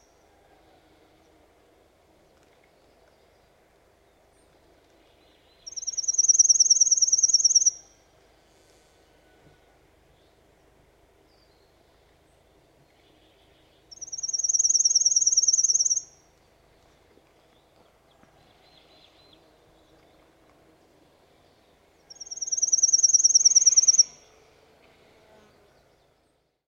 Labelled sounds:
Pale-legged Leaf Warbler (Phylloscopus tenellipes)
- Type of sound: song